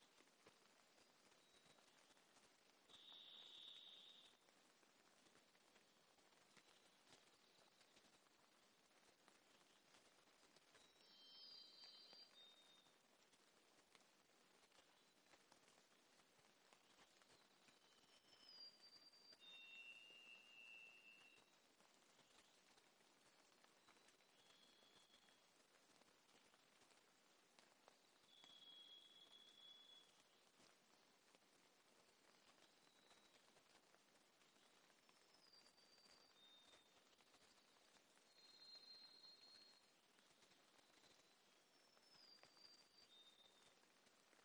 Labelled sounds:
Varied Thrush (Ixoreus naevius)
- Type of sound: song